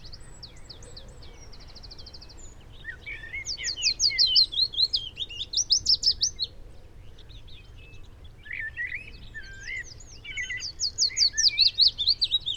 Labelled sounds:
Willow Warbler (Phylloscopus trochilus)
- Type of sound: song